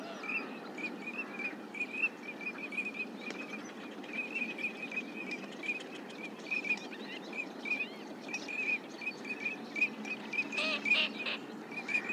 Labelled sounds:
Eurasian Teal (Anas crecca)
- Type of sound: call
- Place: Observatoire 1 - Sainte-Marie-du-Mont, Manche, Normandie, France
- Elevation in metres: 0
- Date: 2024-03-06 09:22